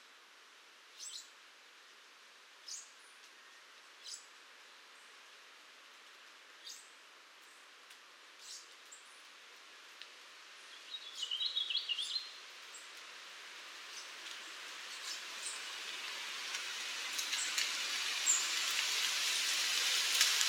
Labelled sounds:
Brown-capped Vireo (Vireo leucophrys)
- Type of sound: song